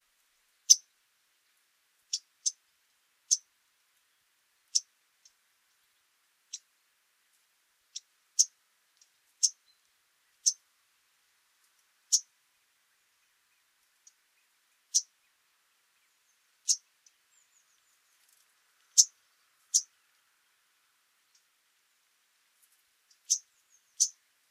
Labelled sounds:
Cetti's Warbler (Cettia cetti)
- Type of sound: call
- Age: juvenile
- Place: Ashton Keynes, Wiltshire, England, United Kingdom
- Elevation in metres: 80
- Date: 2014-08-03 16:30